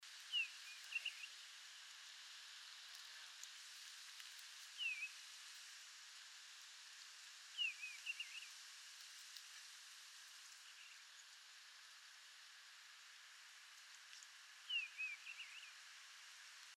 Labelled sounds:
Eastern Bluebird (Sialia sialis)
- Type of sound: song
- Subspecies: fulva
- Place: Rancho Santa Barbara, Sonora, Mexico
- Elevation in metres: 1200
- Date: 2018-05-11 09:30
- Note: not seen vocalizing, but seen in the area